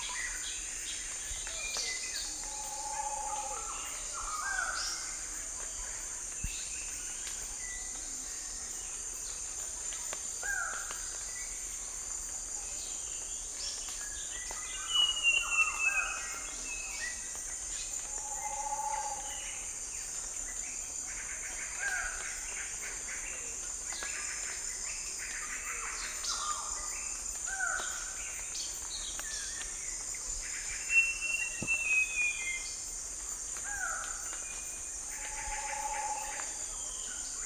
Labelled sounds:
Trumpet Manucode (Phonygammus keraudrenii)
- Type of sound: call